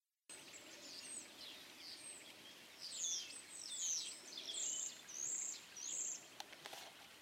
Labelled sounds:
Common Starling (Sturnus vulgaris)
- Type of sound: call
- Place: 01630 Sergy, France
- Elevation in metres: 550
- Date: 2012-03-23 11:00